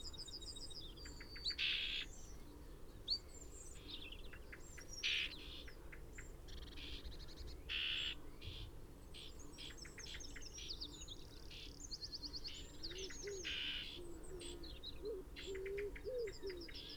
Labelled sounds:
Common Whitethroat (Curruca communis)
- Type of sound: call
- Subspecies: communis
- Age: adult
- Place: Ryedale District (near Weaverthorpe), North Yorkshire, England, United Kingdom
- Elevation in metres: 90
- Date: 2020-07-13 07:09
- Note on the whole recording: Whitethroat call ... dpa 4060s in parabolic to Mixpre3 ... not edited ... background noise